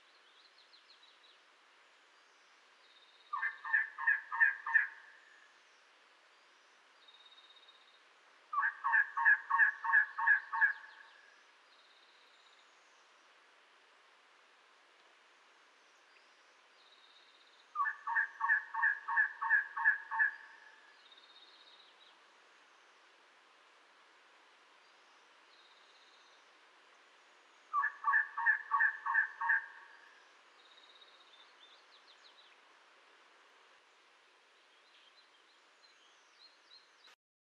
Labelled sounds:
Elegant Trogon (Trogon elegans)